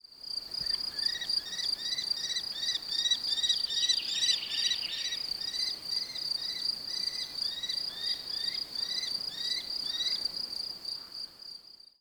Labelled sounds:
Common Kestrel (Falco tinnunculus)
- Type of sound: call
- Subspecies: tinnunculus
- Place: Les Bessons, Lozère, Languedoc-Roussillon Midi-Pyrénées, France
- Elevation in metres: 1200
- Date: 2016-06-05 15:20